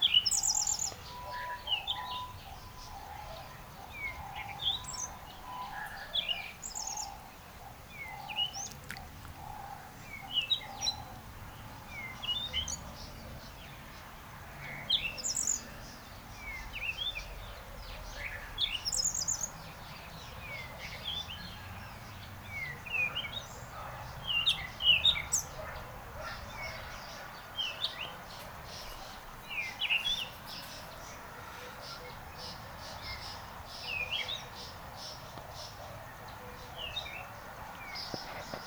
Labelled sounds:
Cape Robin-Chat (Cossypha caffra)
- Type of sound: call